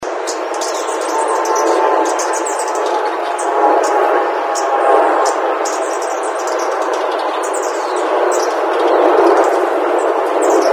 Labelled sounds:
Sparkling Violetear (Colibri coruscans)
- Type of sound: song
- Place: Jardin Botanico de Bogota, Colombia
- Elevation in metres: 2500
- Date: 2009-07-19 07:00